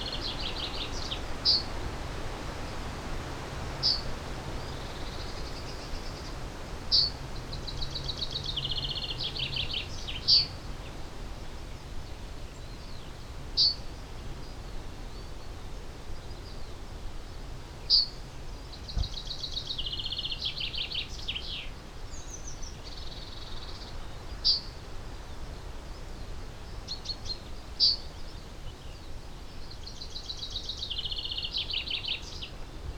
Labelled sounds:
Yellowhammer (Emberiza citrinella)
- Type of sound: call